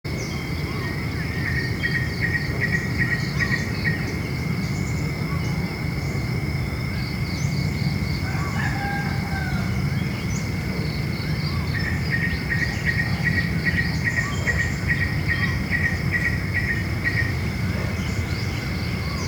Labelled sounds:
Greater Racket-tailed Drongo (Dicrurus paradiseus)
- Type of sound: song
- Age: juvenile
- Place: Tambon Sai Ma, Amphoe Mueang Nonthaburi, Chang Wat Nonthaburi, Thailand
- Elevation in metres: 10
- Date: 2018-01-04 07:00
- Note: Calling from durian garden